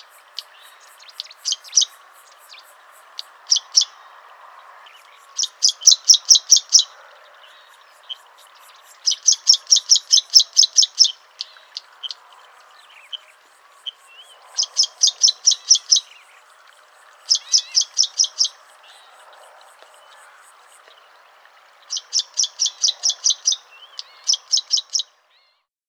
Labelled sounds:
Drakensberg Prinia (Prinia hypoxantha)
- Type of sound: song